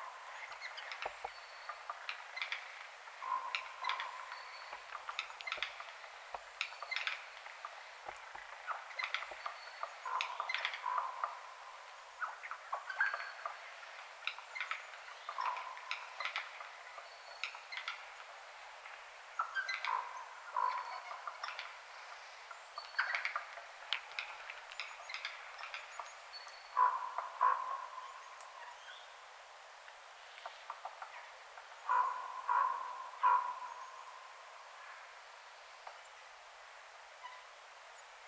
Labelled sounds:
Eurasian Jay (Garrulus glandarius)